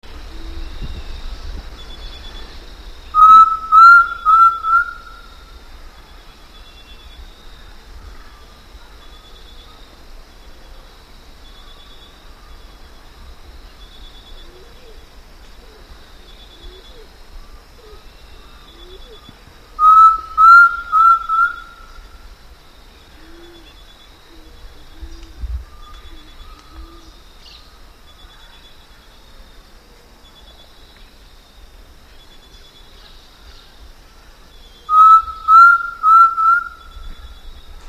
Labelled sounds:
Undulated Tinamou (Crypturellus undulatus)
- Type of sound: song
- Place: Beni Biological Station (Beni)., Bolivia
- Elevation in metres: 200